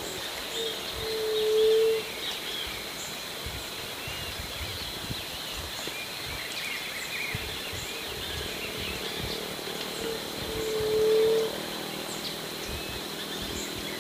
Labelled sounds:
White-tipped Dove (Leptotila verreauxi)
- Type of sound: song